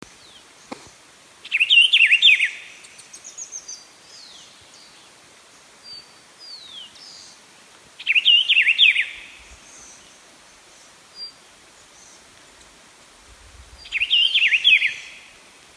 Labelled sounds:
Rufous-browed Peppershrike (Cyclarhis gujanensis)
- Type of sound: song
- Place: Celendín pruwinsya, Cajamarca, Peru
- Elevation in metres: 3200
- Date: 2018-02-28 16:00